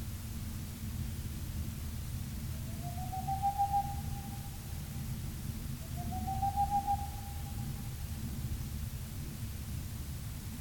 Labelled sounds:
Boreal Owl (Aegolius funereus)
- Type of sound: song